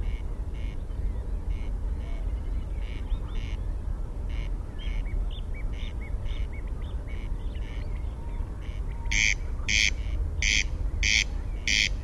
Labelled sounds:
Corn Crake (Crex crex)
- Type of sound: song